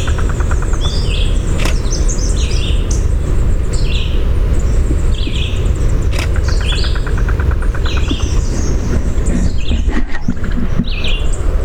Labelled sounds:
Yellow-billed Cuckoo (Coccyzus americanus)
- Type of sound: call